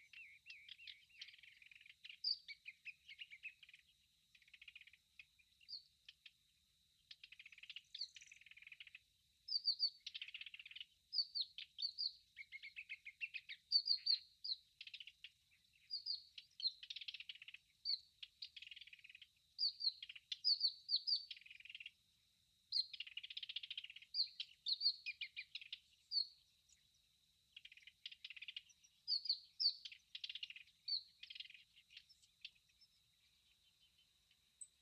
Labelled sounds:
Black-browed Reed Warbler (Acrocephalus bistrigiceps)
- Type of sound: song